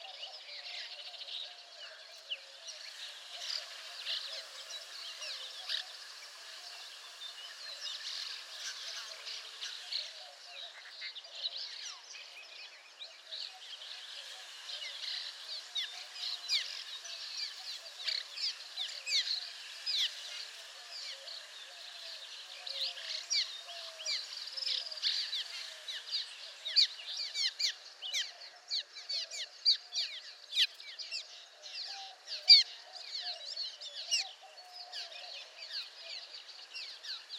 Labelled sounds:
American Cliff Swallow (Petrochelidon pyrrhonota)
- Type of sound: call